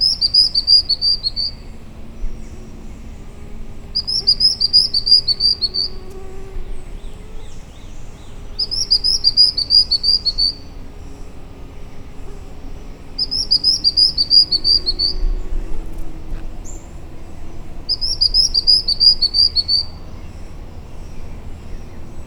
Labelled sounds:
White-bibbed Antbird (Myrmoderus loricatus)
- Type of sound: song